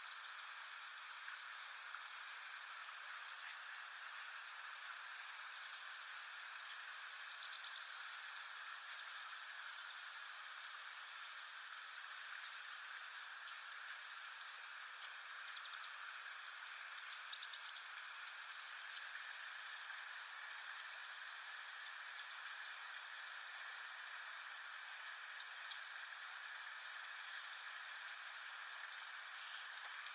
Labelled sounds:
Long-tailed Tit (Aegithalos caudatus)
- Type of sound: call, flight call
- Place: Estuário do Âncora, Caminha, Viana do Castelo, Portugal
- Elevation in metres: 0
- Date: 2022-09-30 1:15